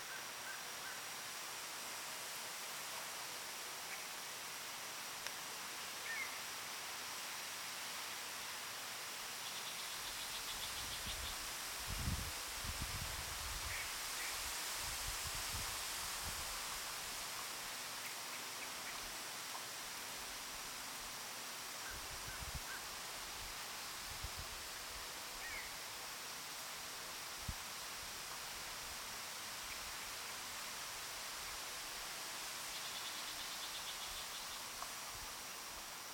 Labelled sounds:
Yellow-breasted Chat (Icteria virens)
- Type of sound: song